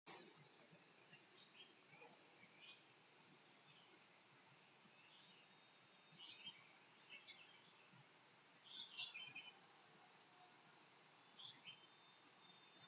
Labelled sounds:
Red-whiskered Bulbul (Pycnonotus jocosus)
- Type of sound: imitation, song, mimicry/imitation
- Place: Payyavoor, Kannur, Kerala, India
- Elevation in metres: 50
- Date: 2022-07-20 08:00